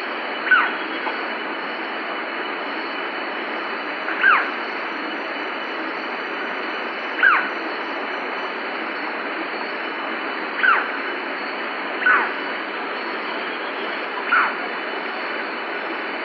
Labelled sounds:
Blyth's Frogmouth (Batrachostomus affinis)
- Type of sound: call